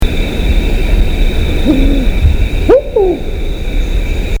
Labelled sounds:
Black-banded Owl (Strix huhula)
- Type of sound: call
- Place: Parque Provincial Cruce Caballero, Argentina
- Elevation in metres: 650
- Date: 2010-11-14 22:00